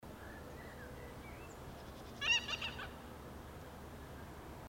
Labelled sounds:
Common Gull (Larus canus)
- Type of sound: call
- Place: Castricum, Castricum, Noord-Holland, Netherlands
- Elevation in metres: 0
- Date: 2022-05-14 14:33